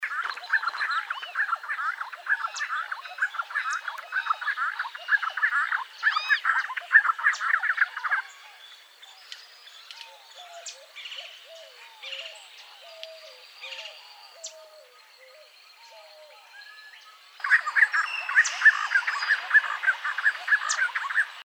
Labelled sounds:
Giant Wren (Campylorhynchus chiapensis)
- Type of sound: call
- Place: nr Puerto Arista, Chiapas, Mexico
- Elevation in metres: 10
- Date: 2015-03-30 08:22
- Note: group No 2 recorded this morning, 3rd recording; two fragments of group choruses; interval altered at 0:18